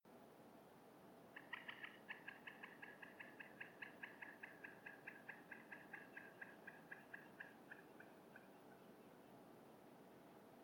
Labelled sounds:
Common Moorhen (Gallinula chloropus)
- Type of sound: nocturnal flight call
- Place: Reims, Marne, Grand Est, France
- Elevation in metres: 100
- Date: 2020-04-10 00:00